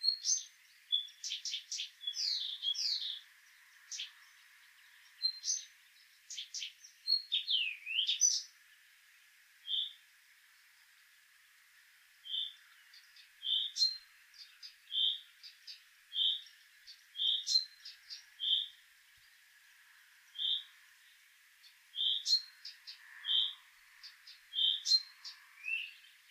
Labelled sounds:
Blyth's Reed Warbler (Acrocephalus dumetorum)
- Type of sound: song